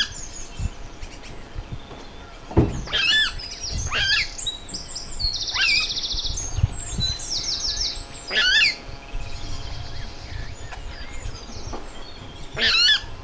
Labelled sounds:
Water Rail (Rallus aquaticus)
- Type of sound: call